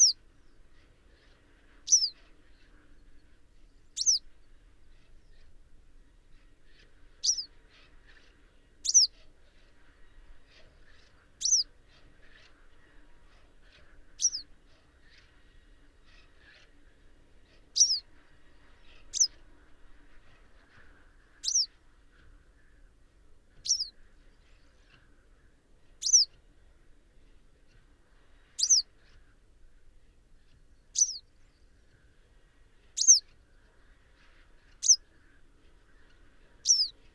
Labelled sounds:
Western Yellow Wagtail (Motacilla flava)